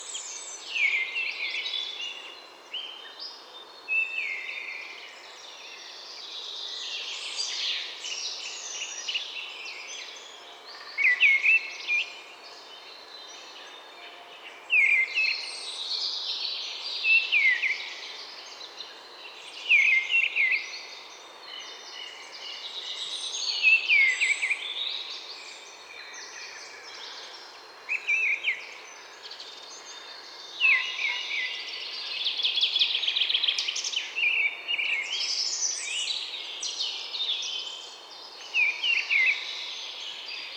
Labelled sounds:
Mistle Thrush (Turdus viscivorus)
- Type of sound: song
- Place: Rambouillet, Yvelines, Île-de-France, France
- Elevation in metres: 170
- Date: 2020-03-07 07:00